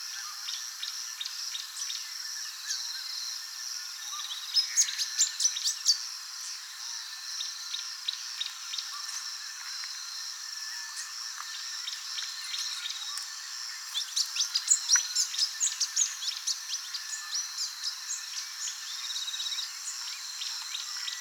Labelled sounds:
Pin-tailed Whydah (Vidua macroura)
- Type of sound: song
- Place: Mainaro, Kibale National Park, Kamwenge, Western Region, Uganda
- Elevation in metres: 1200
- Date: 2013-03-18 07:30
- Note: Male singing in the presence of four females. It flies away singing at the end of the cut